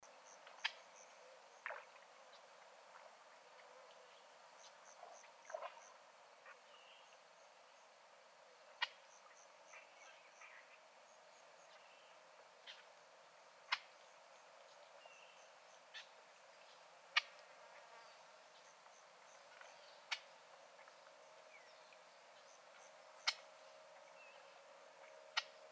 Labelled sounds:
Clamorous Reed Warbler (Acrocephalus stentoreus)
- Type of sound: call
- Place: King Abdullah University Of Science And Technology, Jiddah, Makkah Province, Saudi Arabia
- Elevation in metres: 0
- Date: 2021-12-16 06:38